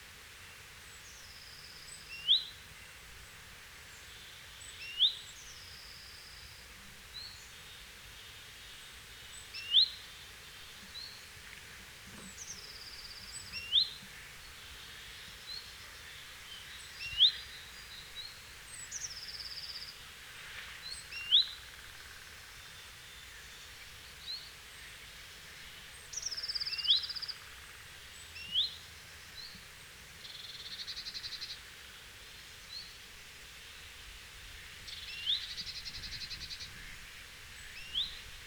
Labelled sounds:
Great Tit (Parus major)